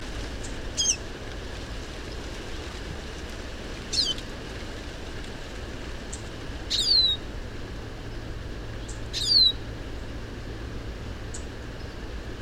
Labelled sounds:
Black-headed Siskin (Spinus notatus)
- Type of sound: call
- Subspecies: forreri
- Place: Los Mazos RMO, Casimiro Castillo, Jalisco, Mexico
- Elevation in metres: 1700
- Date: 2017-01-09 09:30
- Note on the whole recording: wildtronics mono amplified dr05 oak forest several birds around Probably at the end of the recording we heard Setophaga nigriscens